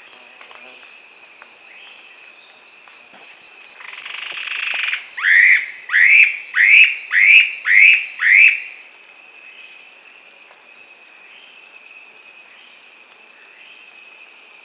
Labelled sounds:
Cryptic Treehunter (Cichlocolaptes mazarbarnetti)
- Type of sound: dawn song